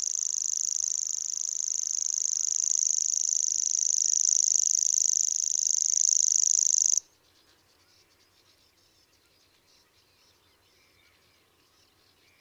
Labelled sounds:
Common Grasshopper Warbler (Locustella naevia)
- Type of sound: song